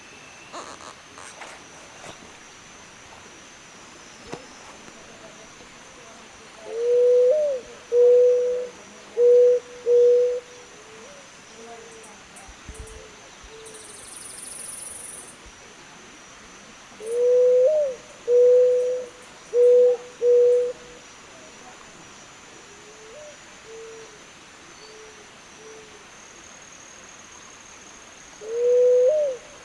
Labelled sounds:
Zenaida Dove (Zenaida aurita)
- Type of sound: song